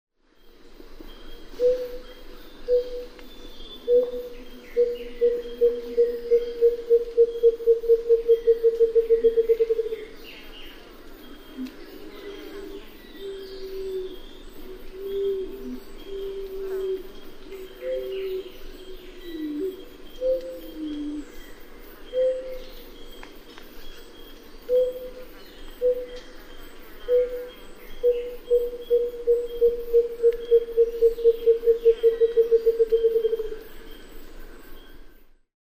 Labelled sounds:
Blue-headed Wood Dove (Turtur brehmeri)